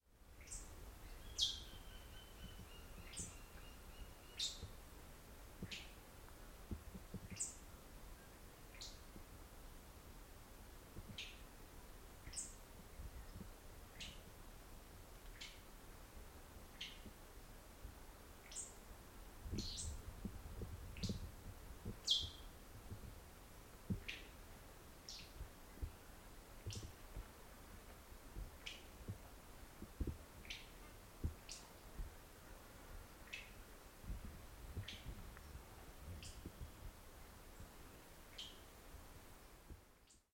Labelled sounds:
Lesser Melampitta (Melampitta lugubris)
- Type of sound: call
- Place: Kumul Lodge trail, Papua New Guinea
- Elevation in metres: 2800
- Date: 2017-08-09 10:30
- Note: Calling in cloud forest on edge of lodge. Not seen